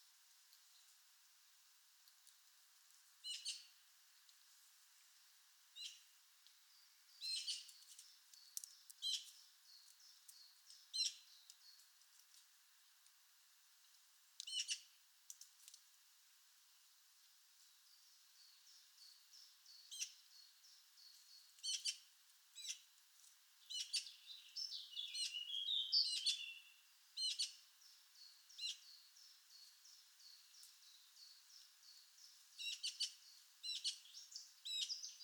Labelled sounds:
Eurasian Magpie (Pica pica)